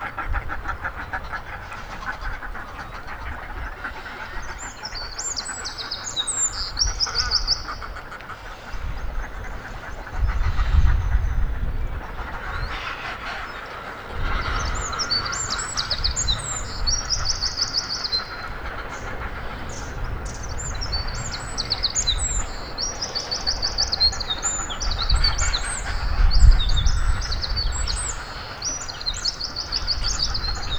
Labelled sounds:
Eurasian Wren (Troglodytes troglodytes)
- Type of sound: song